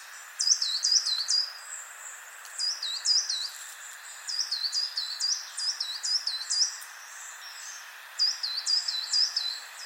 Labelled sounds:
Coal Tit (Periparus ater)
- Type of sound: song
- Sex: male
- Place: Centro Urbano de Santo Tirso, Porto, Portugal
- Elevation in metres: 70
- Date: 2022-06-21 12:44